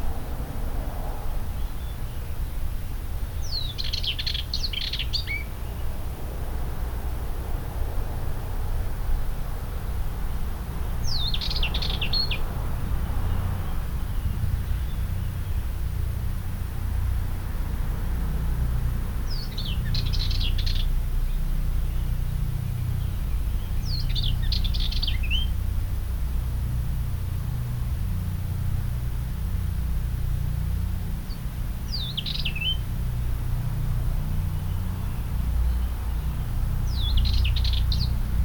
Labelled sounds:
Sardinian Warbler (Curruca melanocephala)
- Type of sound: song